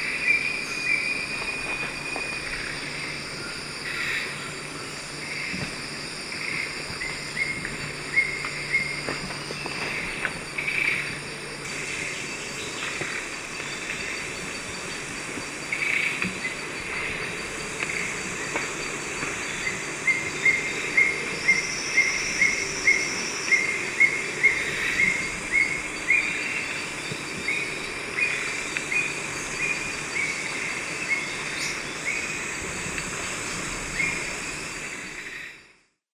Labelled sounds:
Crested Eagle (Morphnus guianensis)
- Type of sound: (flight?) calls